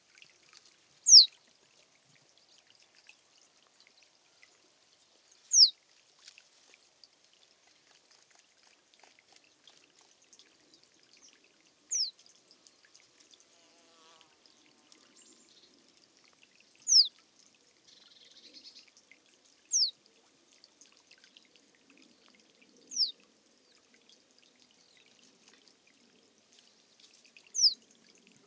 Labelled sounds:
Common Reed Bunting (Emberiza schoeniclus)
- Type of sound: call
- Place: Mas Chauvet / ISTRES, France
- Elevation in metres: 30
- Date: 2021-11-21 10:00